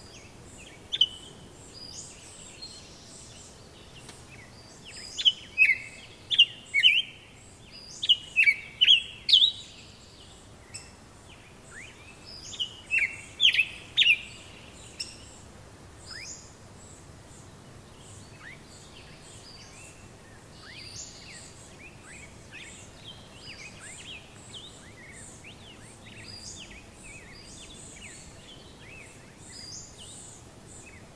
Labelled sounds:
Black-headed Grosbeak (Pheucticus melanocephalus)